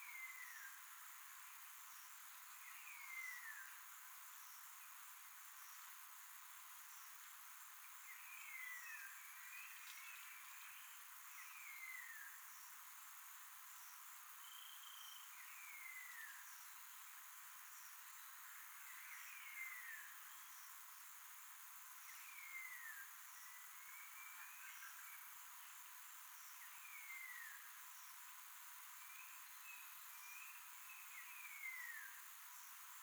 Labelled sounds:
Honeyguide Greenbul (Baeopogon indicator)
- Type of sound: song